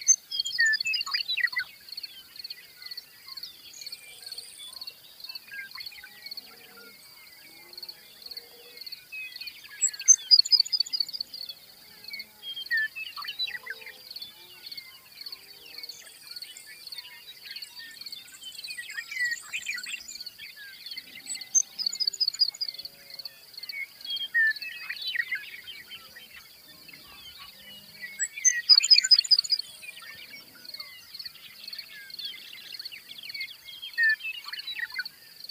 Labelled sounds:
Baird's Sparrow (Centronyx bairdii)
- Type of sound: song